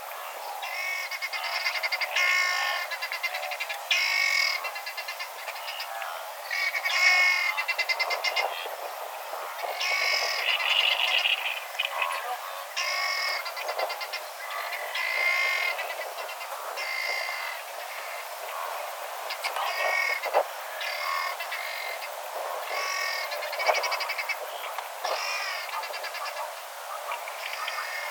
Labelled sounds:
Helmeted Guineafowl (Numida meleagris)
- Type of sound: alarm call, call
- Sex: female, male
- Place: Serengeti, Mara Region, Tanzania
- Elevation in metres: 1500
- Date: 2018-06-11 16:00